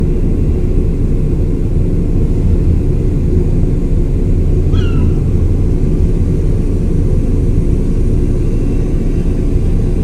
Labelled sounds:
European Herring Gull (Larus argentatus)
- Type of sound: call, flight call
- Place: São Nicolau (near Lisboa), Lisbon, Lisboa, Portugal
- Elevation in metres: 10
- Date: 2022-04-24 21:10